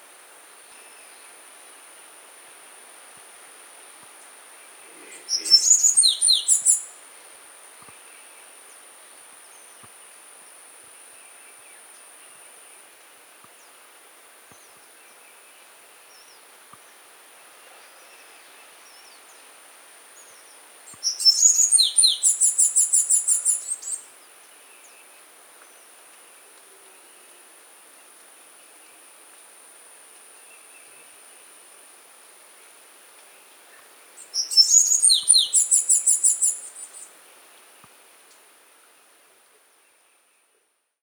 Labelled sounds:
Slate-colored Seedeater (Sporophila schistacea)
- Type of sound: song